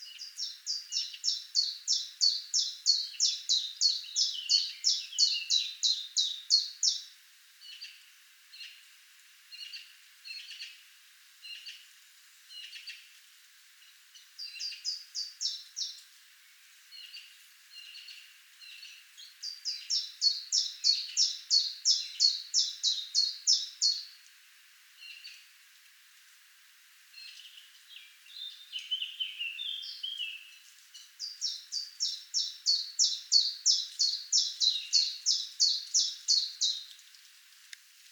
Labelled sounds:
Common Chiffchaff (Phylloscopus collybita)
- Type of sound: song